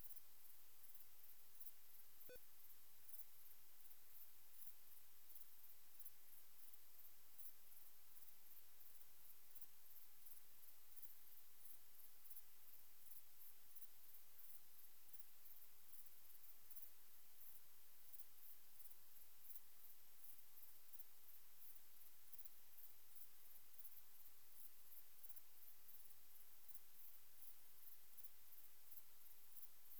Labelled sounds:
Dark Bush-cricket (Pholidoptera griseoaptera)
- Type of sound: calling song
- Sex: male
- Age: adult
- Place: Vaals, Vijlen, Groenenweg, Netherlands
- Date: 2015-07-23 23:17